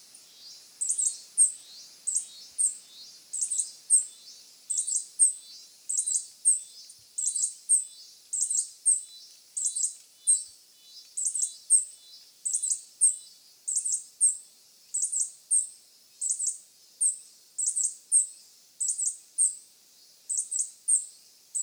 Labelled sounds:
Great-billed Hermit (Phaethornis malaris)
- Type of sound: song